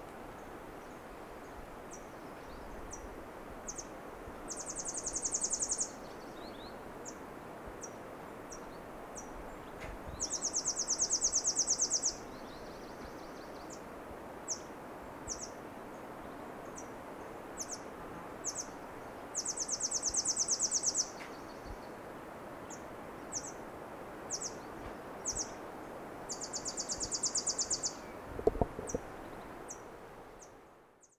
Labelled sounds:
Sichuan Leaf Warbler (Phylloscopus forresti)
- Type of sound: song